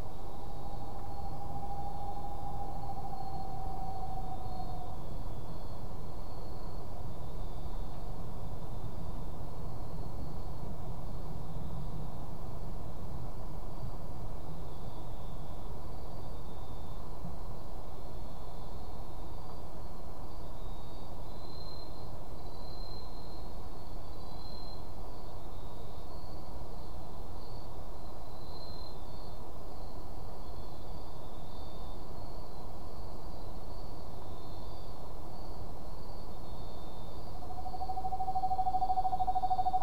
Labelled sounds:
Foothill Screech Owl (Megascops roraimae)